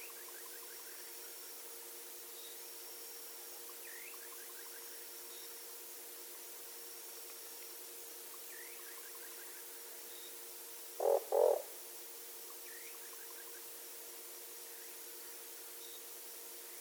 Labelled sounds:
Chaco Owl (Strix chacoensis)
- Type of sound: song